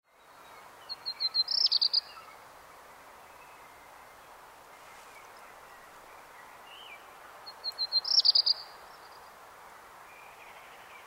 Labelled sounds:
Black Redstart (Phoenicurus ochruros)
- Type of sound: song
- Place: Westerbeek, Den Haag, ZH, Netherlands
- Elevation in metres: 2
- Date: 2011-05-26 05:15